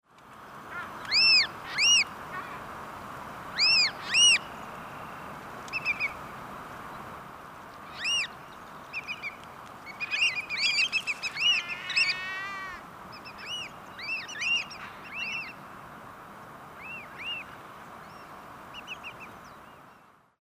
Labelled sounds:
American Oystercatcher (Haematopus palliatus)
- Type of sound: call, flight call, song
- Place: Foz do Rio Araranguá, Santa Catarina, Brazil
- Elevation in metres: 0
- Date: 2015-05-06 08:30